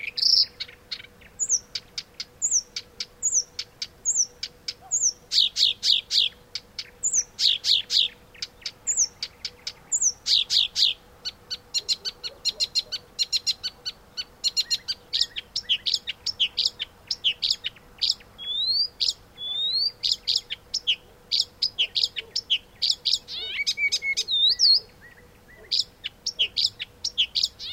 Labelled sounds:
Blyth's Reed Warbler (Acrocephalus dumetorum)
- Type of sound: song